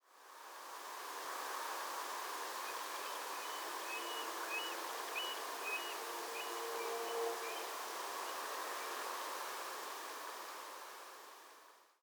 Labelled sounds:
Eurasian Stone-curlew (Burhinus oedicnemus)
- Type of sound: nocturnal flight call
- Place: Hampden Park, East Sussex, United Kingdom
- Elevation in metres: 20
- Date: 2024-03-11 23:00